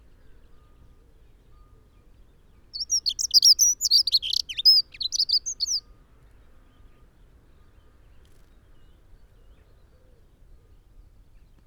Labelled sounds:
Dunnock (Prunella modularis)
- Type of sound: song
- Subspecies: occidentalis
- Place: Ryedale District (near Helperthorpe), North Yorkshire, England, United Kingdom
- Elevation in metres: 80
- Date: 2022-03-09 06:58